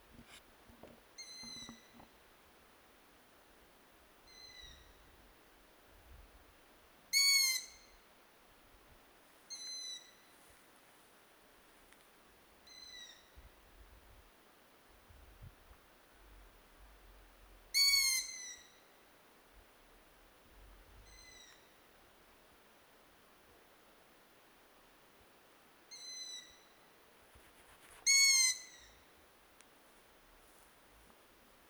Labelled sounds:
Long-eared Owl (Asio otus)
- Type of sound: begging call